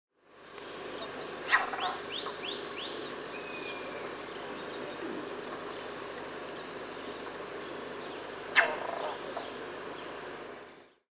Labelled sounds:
Red-bearded Bee-eater (Nyctyornis amictus)
- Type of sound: call
- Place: Deremakot forest reserve, Sabah, Borneo, Malaysia
- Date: 2017-02-08 10:00